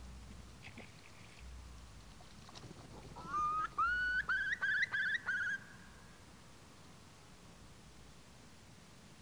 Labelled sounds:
Eurasian Curlew (Numenius arquata)
- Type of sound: song
- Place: Barleycove, County Cork, Ireland
- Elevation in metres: 0
- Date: 2022-07-25 02:00